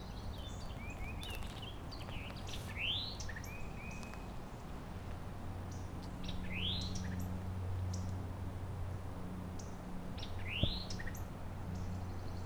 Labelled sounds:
White-eyed Vireo (Vireo griseus)
- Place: Opelika, Lee County, Alabama, United States
- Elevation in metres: 200
- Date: 2022-04-23 12:00